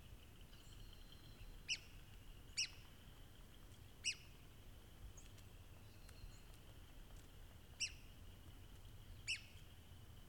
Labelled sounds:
Red-cockaded Woodpecker (Leuconotopicus borealis)
- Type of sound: call